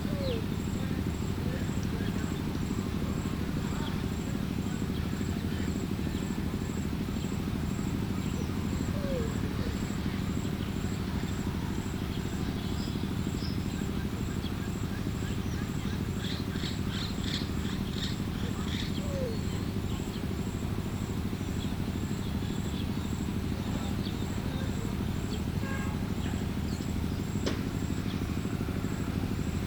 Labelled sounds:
Northern White-faced Owl (Ptilopsis leucotis)